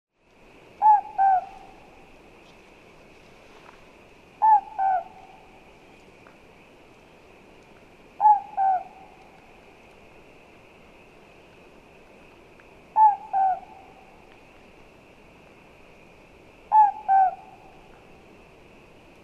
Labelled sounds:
Morepork (Ninox novaeseelandiae)
- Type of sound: song
- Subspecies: leucopsis
- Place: Cloudy Bay road, Bruny, Tasmania, Australia
- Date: 2023-10-31 20:00